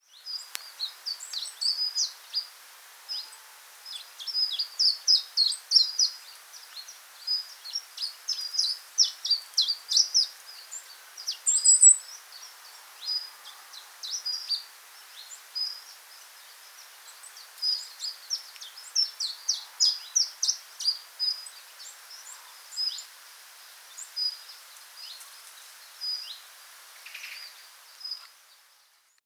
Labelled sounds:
Mountain Chiffchaff (Phylloscopus sindianus)
- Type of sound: song
- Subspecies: lorenzii
- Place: Stepantsminda, Mtskheta-Mtianeti, Georgia
- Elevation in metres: 2100
- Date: 2021-09-20 07:00